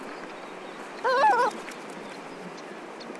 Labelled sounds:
Ring-billed Gull (Larus delawarensis)
- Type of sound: call
- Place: Plymouth Beach, Plymouth, Plymouth County, Massachusetts, United States
- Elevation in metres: 0
- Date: 2010-07-21
- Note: Call given when flushed by a human walker